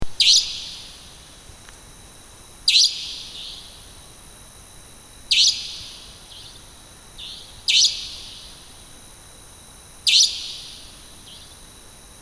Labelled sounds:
Savanna Nightjar (Caprimulgus affinis)
- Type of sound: song
- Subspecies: stictomus
- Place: Hu Shan Yan, Douliu City, Yunlin County, Taiwan
- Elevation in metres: 116
- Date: 2011-05-09 21:04